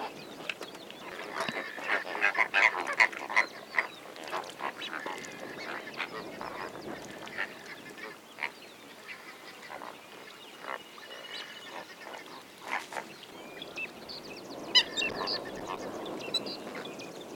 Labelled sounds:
Greater Flamingo (Phoenicopterus roseus)
- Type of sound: call